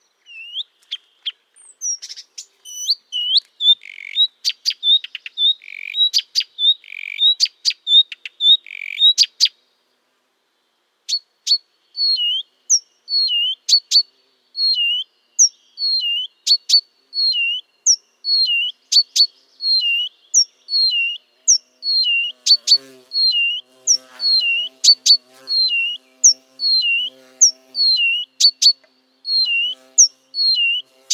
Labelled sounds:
Blyth's Reed Warbler (Acrocephalus dumetorum)
- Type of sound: song